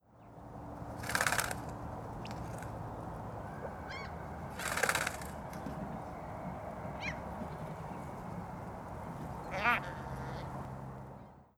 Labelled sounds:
Ruff (Calidris pugnax)
- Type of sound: call
- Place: Umeå stad, Västerbottens län, Sweden
- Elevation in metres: 10
- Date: 2021-05-12 20:00
- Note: Solitary male at outskirts of temporary lekk